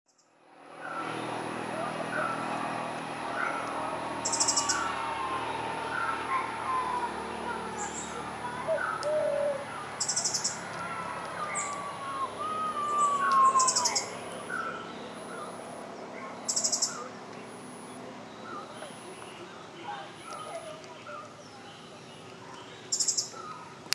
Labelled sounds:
Asian Brown Flycatcher (Muscicapa dauurica)
- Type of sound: call
- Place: Seethawaka Wet Zone Botanic Gardens (near Labugama), Colombo, Western Province, Sri Lanka
- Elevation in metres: 100
- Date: 2021-01-30 10:30